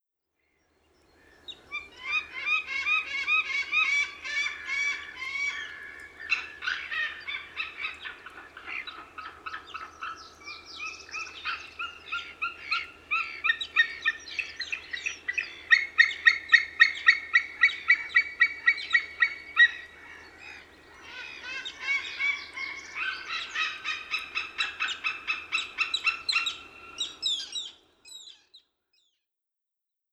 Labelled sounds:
White-tailed Eagle (Haliaeetus albicilla)
- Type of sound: call
- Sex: female, male
- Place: Fårskäret, Nordmaling Municipality, Västerbottens län, Sweden
- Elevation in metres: 0
- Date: 2021-05-13 07:00
- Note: Concealed microphones at a lake shore, eagles perched in tree above. No breeding locality